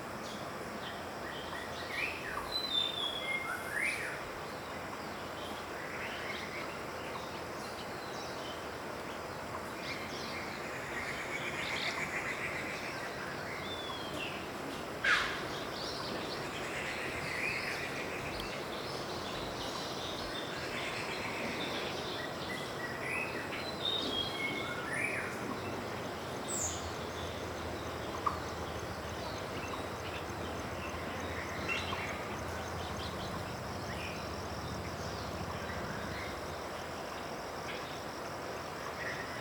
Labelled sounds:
Taiwan Barbet (Psilopogon nuchalis)